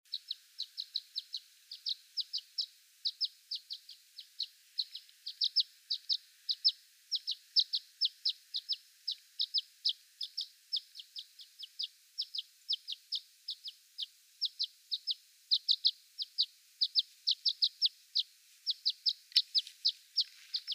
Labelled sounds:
Violet-green Swallow (Tachycineta thalassina)
- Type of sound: flight dawn song
- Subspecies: thalassina
- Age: adult
- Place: Snake Creek, Great Basin N.P., Nevada, United States
- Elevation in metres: 2000
- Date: 2018-06-09 04:13
- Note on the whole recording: aerial dawn song on a windy morning; relatively speaking, mostly hanging in the wind, not moving around too much, although they came and went; just a few birds; start, 1:45 to 2:30, and 7:10 onward are better sections; several intervals shortened